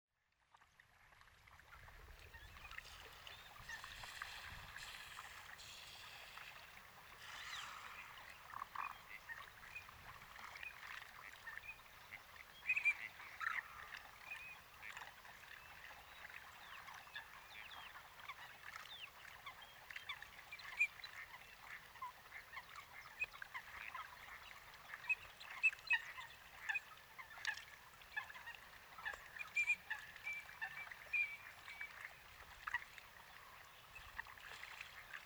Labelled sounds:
Eurasian Teal (Anas crecca)
- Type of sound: call
- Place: Aljarafe (near Aznalcázar), Sevilla, Andalucía, Spain
- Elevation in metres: 0
- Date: 2019-02-12